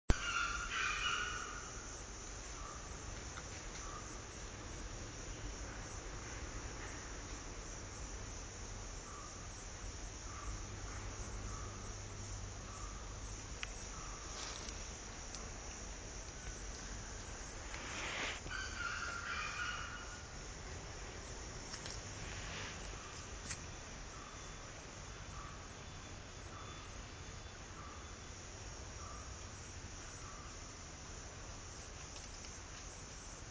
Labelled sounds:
Grey Junglefowl (Gallus sonneratii)
- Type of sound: call
- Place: Thiruvananthapuram, Thiruvananthapuram, Kerala, India
- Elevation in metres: 400
- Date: 2014-05-12 10:00
- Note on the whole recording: Recorded in a forest in Thiruvananthapuram district